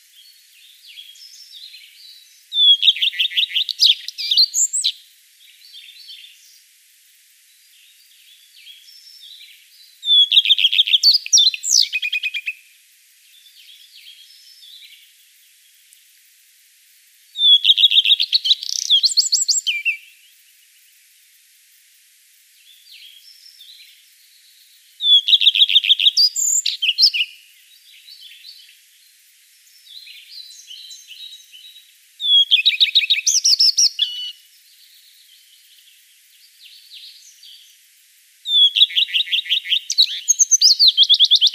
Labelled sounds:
Common Redstart (Phoenicurus phoenicurus)
- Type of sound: song